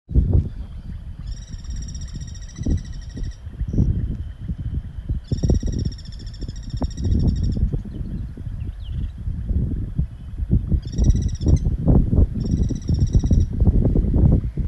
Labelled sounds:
Guira Cuckoo (Guira guira)
- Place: Magdalena, Magdalena, Provincia de Buenos Aires, Argentina
- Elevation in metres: 10
- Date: 2024-02-13 16:10